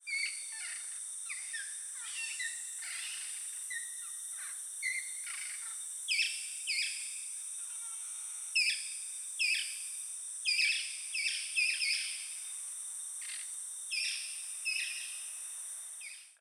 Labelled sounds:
Alexandrine Parakeet (Psittacula eupatria)
- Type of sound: flight call
- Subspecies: magnirostris
- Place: Kalatang, South Andaman County, Andaman and Nicobar Islands, India
- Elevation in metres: 90
- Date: 2022-12-12 16:00